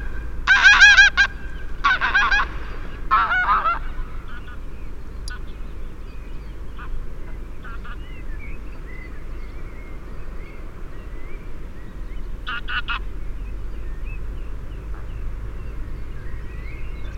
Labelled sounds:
Eurasian Curlew (Numenius arquata)